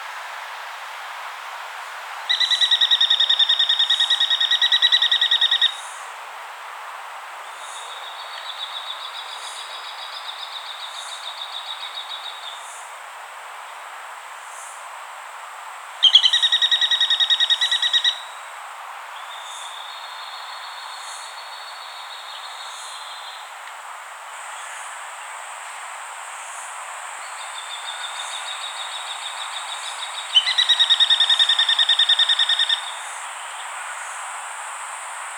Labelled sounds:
Brown Goshawk (Accipiter fasciatus)
- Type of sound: call